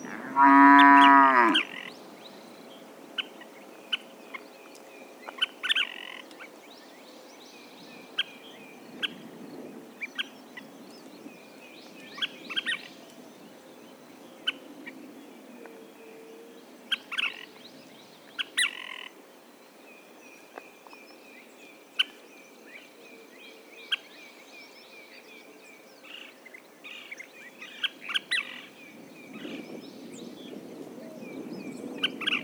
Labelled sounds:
Scissor-tailed Flycatcher (Tyrannus forficatus)